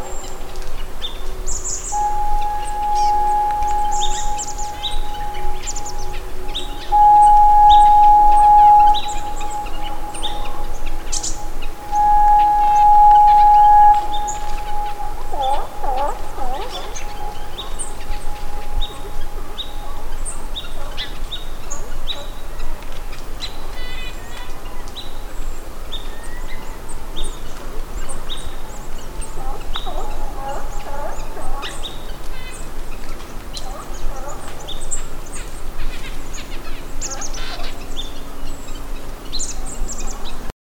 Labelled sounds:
Hammond's Flycatcher (Empidonax hammondii)
- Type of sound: call